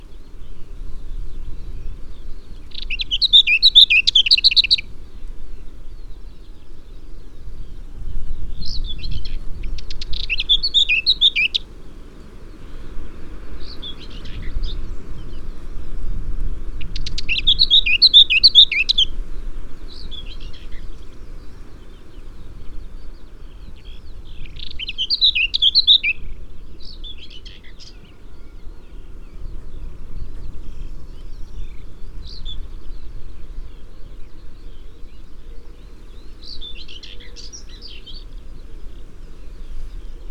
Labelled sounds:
Lesser Whitethroat (Curruca curruca)
- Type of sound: song
- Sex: male
- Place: Ryedale District (near Helperthorpe), North Yorkshire, England, United Kingdom
- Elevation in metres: 80
- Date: 2009-05-16 05:56